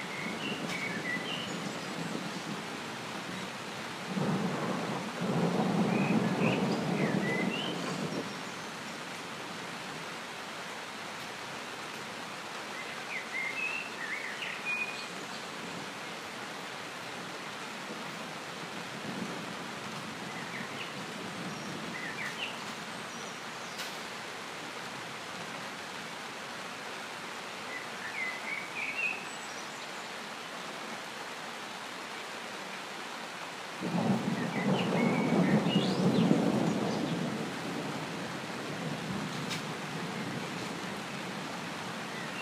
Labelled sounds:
Common Blackbird (Turdus merula)
- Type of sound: song